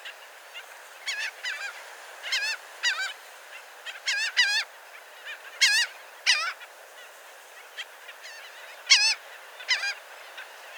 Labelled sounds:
Laughing Gull (Leucophaeus atricilla)
- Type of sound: alarm call, call, flight call
- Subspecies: megalopterus
- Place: El Islote, Mexico
- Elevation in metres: 0
- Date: 2020-06-05 07:00